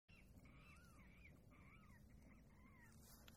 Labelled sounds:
Water Rail (Rallus aquaticus)
- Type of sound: call
- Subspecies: aquaticus
- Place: Vecchiano, Provincia di Pisa, Toscana, Italy
- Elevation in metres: 0
- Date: 2016-12-31 10:00